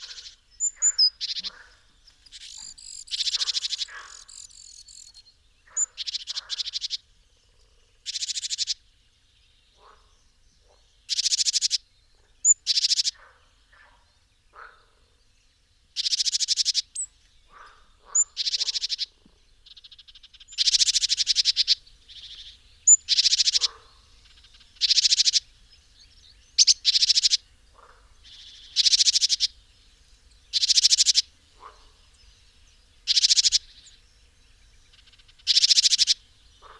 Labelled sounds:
Great Tit (Parus major)
- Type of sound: alarm call
- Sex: male
- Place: Arboussols, Pyrénées-Orientales, Occitanie, France
- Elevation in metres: 600
- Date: 2017-05-26 07:47
- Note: Tascam DR05 - Wildtronics parabole. During a bird training for AFB (French Agency for Biodiversity - Agence française pour la biodiversité)